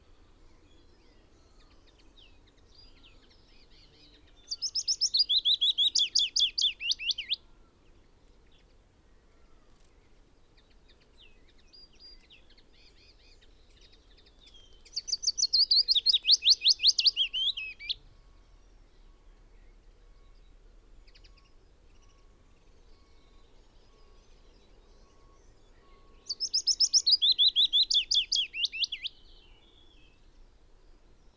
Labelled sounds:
Willow Warbler (Phylloscopus trochilus)
- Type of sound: song